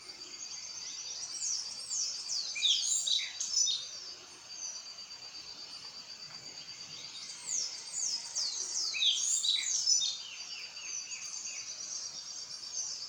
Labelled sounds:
Orange-billed Nightingale-Thrush (Catharus aurantiirostris)
- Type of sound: song